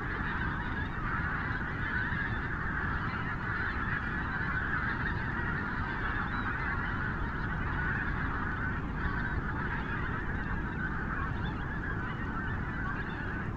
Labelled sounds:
Pink-footed Goose (Anser brachyrhynchus)